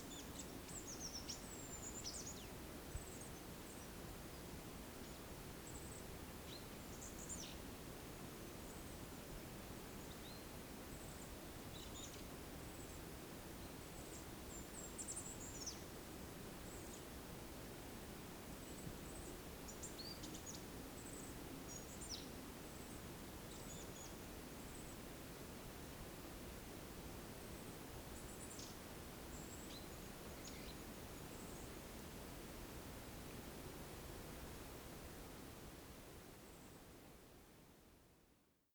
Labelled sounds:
Goldcrest (Regulus regulus)
- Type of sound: song